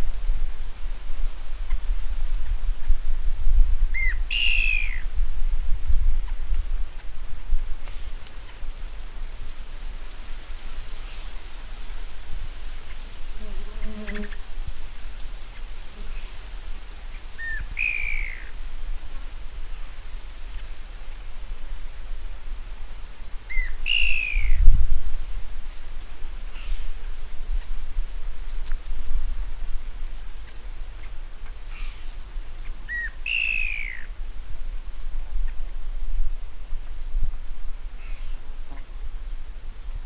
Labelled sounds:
Riparian Antbird (Cercomacroides fuscicauda)
- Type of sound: song